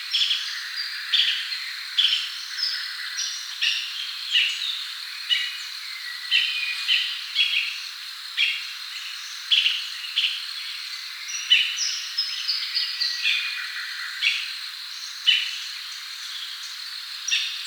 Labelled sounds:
Yellow-streaked Greenbul (Phyllastrephus flavostriatus)
- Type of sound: call
- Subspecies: uzungwensis
- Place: Vikongwa camp and general area, Ndundulu, Udzungwa Mts, Tanzania
- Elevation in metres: 1385
- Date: 2018-11-02 08:05